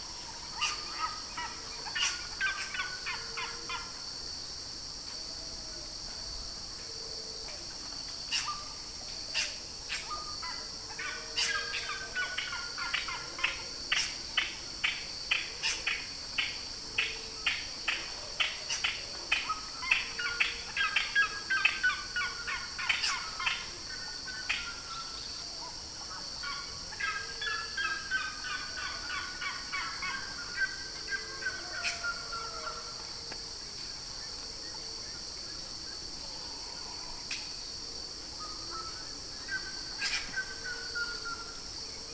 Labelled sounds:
Red-legged Seriema (Cariama cristata)
- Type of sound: duet, song
- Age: adult
- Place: Estreito, Maranhão Fazenda Monte pio, Brazil
- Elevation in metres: 240
- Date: 2023-07-09 6:02
- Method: in the hand